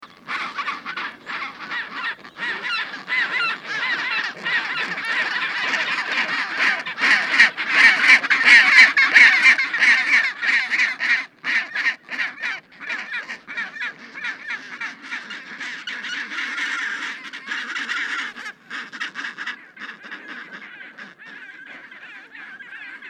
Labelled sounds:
Chinstrap Penguin (Pygoscelis antarcticus)
- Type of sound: song
- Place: Half Moon Island, South Shetland Islands, Antarctica
- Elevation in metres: 0
- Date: 2018-01-07 09:30